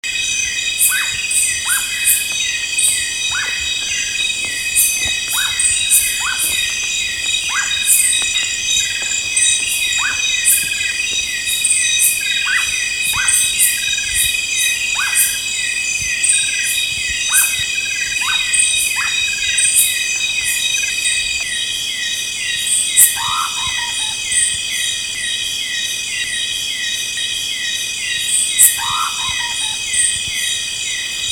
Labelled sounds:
Blyth's Frogmouth (Batrachostomus affinis)
- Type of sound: call
- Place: Jelebu District (near Simpang Pertang), Negeri Sembilan, Malaysia
- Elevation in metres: 130
- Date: 1986-02-05 05:00